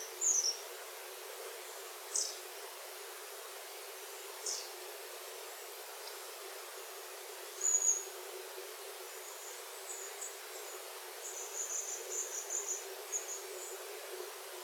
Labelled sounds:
Long-tailed Tit (Aegithalos caudatus)